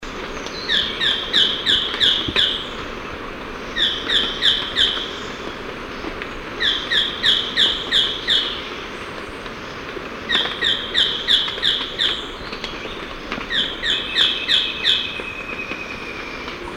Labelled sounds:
Western Woodhaunter (Automolus virgatus)
- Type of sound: song
- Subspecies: assimilis
- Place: Esmeraldas: 7 km WNW Lita, Ecuador
- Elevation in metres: 900
- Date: 1991-11-25 07:15